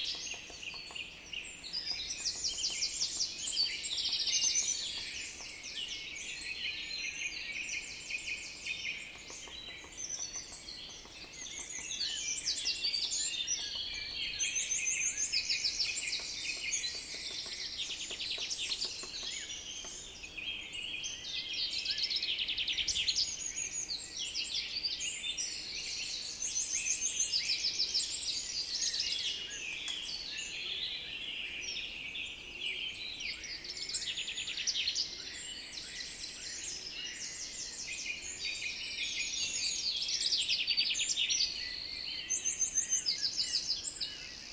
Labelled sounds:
Great Spotted Woodpecker (Dendrocopos major)